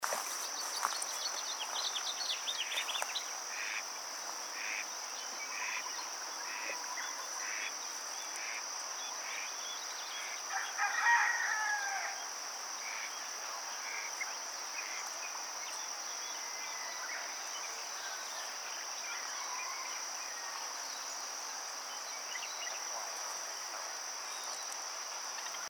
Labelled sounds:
Hawaiian Duck (Anas wyvilliana)
- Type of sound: call
- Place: Hanalei NWR, Kauai County, Hawaii, United States
- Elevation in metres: 10
- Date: 2015-04-06 09:30
- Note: Natural quacks from a male in taro fields